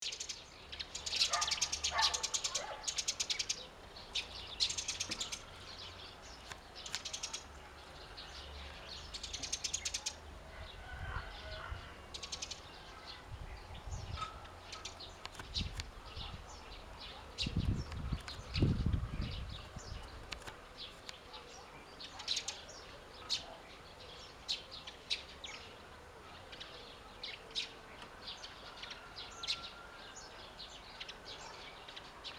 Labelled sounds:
Eurasian Tree Sparrow (Passer montanus)
- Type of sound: call, agressive call
- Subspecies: montanus
- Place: Toky, Pidvolochys'kyi district, Ternopil's'ka oblast, Ukraine
- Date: 2018-04-13 18:43